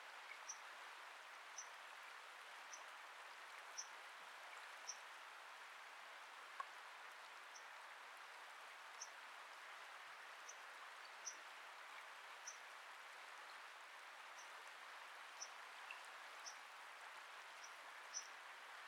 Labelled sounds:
White-throated Dipper (Cinclus cinclus)